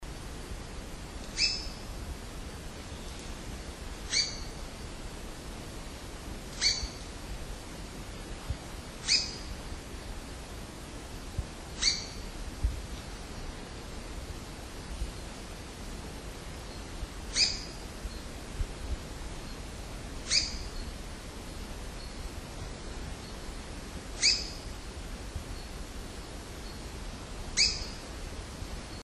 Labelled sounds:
White-throated Spadebill (Platyrinchus mystaceus)
- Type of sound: call
- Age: adult
- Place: Mata do Matão, Fazenda Pindoba, Campo Alegre, Alagoas., Brazil
- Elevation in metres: 160
- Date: 2009-04-20 08:30